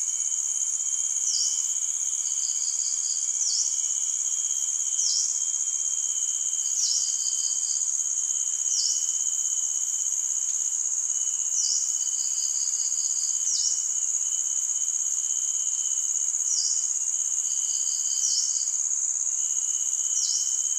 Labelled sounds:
Yellow-browed Warbler (Phylloscopus inornatus)
- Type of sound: call